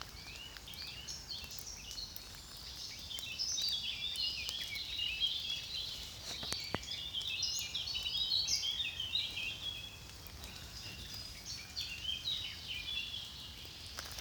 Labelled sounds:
Eurasian Blackcap (Sylvia atricapilla)